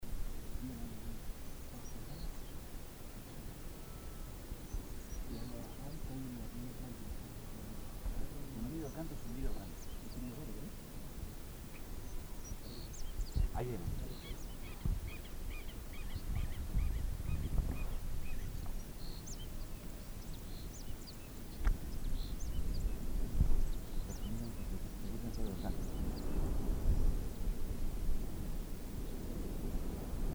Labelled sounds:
Hellmayr's Pipit (Anthus hellmayri)
- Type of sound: song
- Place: Campo Avalos, Ea Cambai, Monte Caseros, Corrientes, Argentina
- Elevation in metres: 80
- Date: 2010-08-18